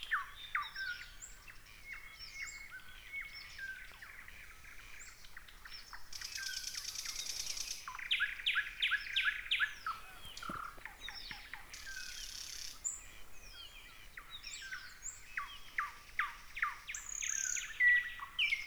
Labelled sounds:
Thrush Nightingale (Luscinia luscinia)
- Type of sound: song